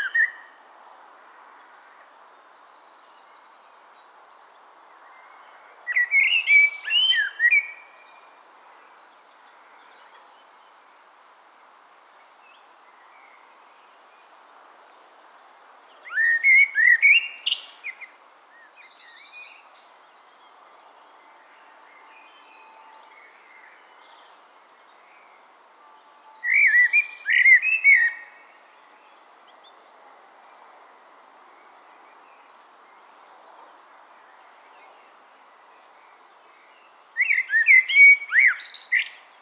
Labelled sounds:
Common Blackbird (Turdus merula)
- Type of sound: song